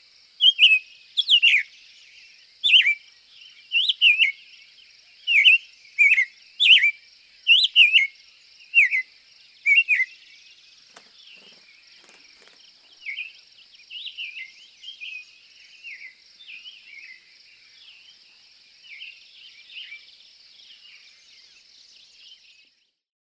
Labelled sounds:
Summer Tanager (Piranga rubra)
- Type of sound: dawn song